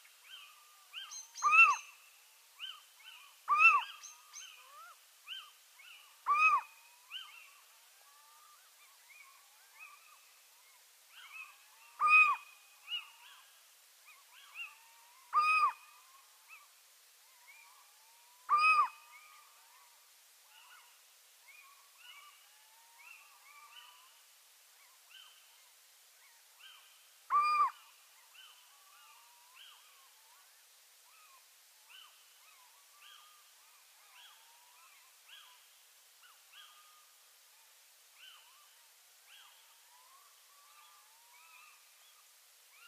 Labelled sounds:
Little Owl (Athene noctua)